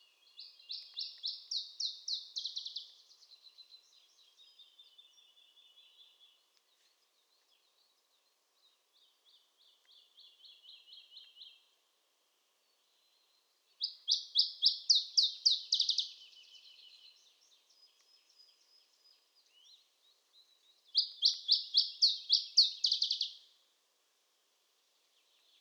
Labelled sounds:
Iberian Chiffchaff (Phylloscopus ibericus)
- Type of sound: song